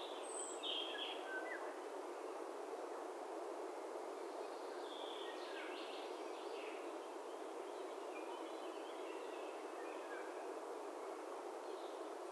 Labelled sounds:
European Robin (Erithacus rubecula)
- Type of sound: song